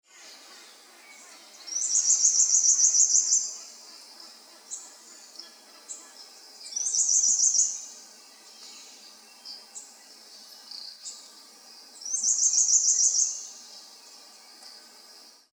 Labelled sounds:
Usambara Double-collared Sunbird (Cinnyris usambaricus)
- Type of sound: song
- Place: Mazumbai Forest Reserve, Tanga, Tanzania
- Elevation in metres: 1600
- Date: 2011-11-08 07:24